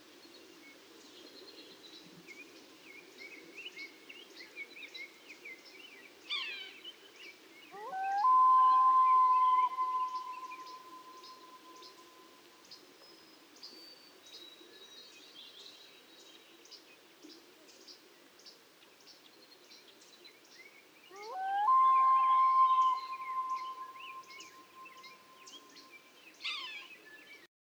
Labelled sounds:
Common Loon (Gavia immer)
- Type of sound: call